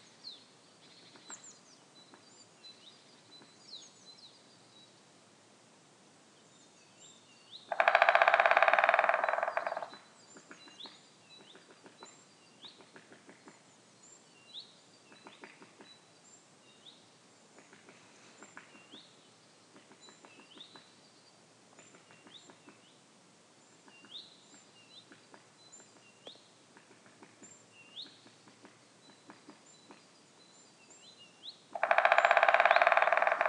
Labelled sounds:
White-backed Woodpecker (Dendrocopos leucotos)
- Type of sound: drumming